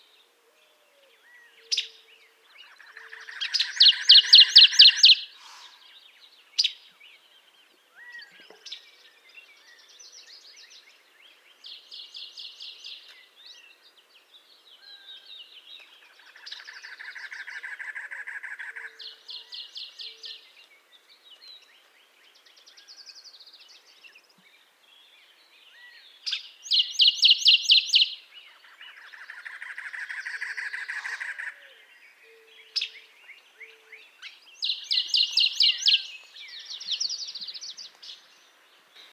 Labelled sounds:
Canyon Towhee (Melozone fusca)
- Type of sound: song